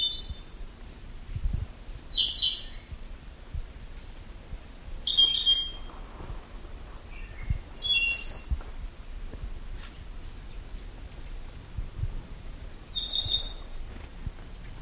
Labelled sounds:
Andean Solitaire (Myadestes ralloides)
- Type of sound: song
- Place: Ricaurte, RN La Planada, Narino, Colombia
- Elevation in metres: 2000
- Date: 2004-08-13 17:40